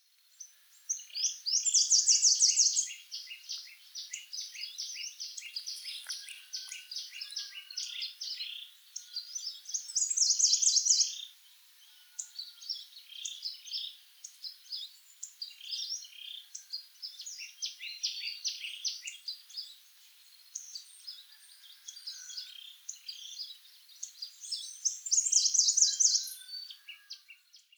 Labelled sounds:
Claudia's Leaf Warbler (Phylloscopus claudiae)
- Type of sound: song
- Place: Luang Namtha (Ban Pha Poua), Luang Namtha, Laos
- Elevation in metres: 550
- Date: 2022-03-18 07:45
- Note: In teak plantation; seen poorly, not 100% certain of ID